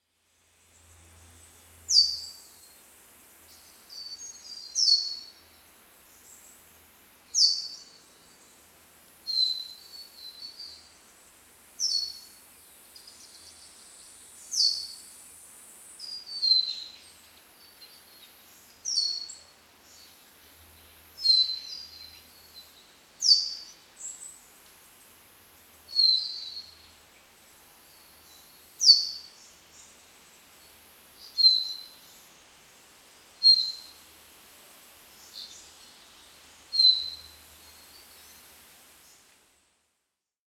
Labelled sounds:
Scarlet Myzomela (Myzomela sanguinolenta)
- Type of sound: call
- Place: Barcoongere State Forest, New South Wales, Australia
- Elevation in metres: 60
- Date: 2015-10-17 10:00